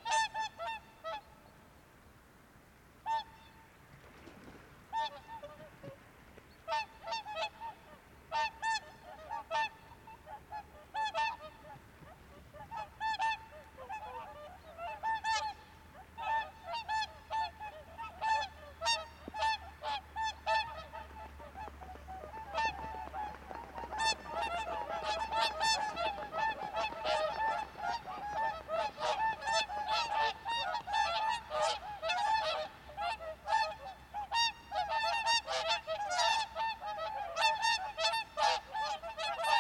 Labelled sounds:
Whooper Swan (Cygnus cygnus)
- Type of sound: call